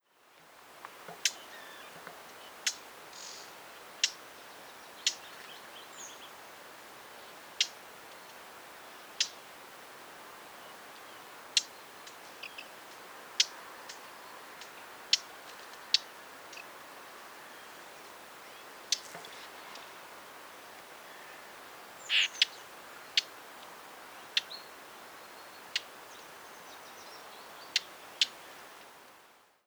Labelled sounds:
Lesser Whitethroat (Curruca curruca)
- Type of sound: call, plastic call
- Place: Haaslava, Kastre Rural Municipality, Tartu maakond, Estonia
- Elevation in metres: 30
- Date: 2021-08-02 06:30